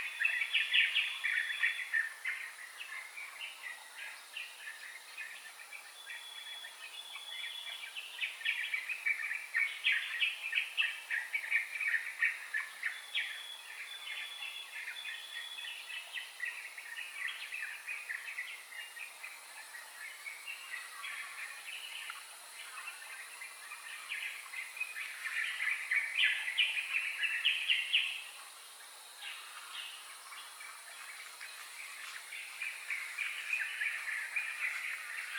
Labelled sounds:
Yellow-whiskered Greenbul (Eurillas latirostris)